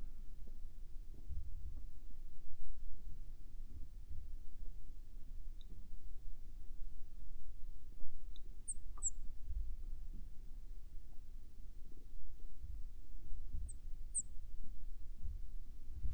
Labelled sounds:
Godlewski's Bunting (Emberiza godlewskii)
- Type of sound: call